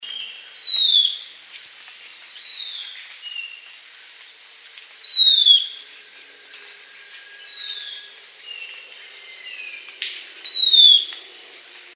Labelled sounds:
Tawny-faced Gnatwren (Microbates cinereiventris)
- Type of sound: call
- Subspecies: cinereiventris
- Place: Finca Cuatro Rios, San Miguel de Los Bancos, Pichincha, Ecuador
- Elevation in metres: 800
- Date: 2000-12-19 08:30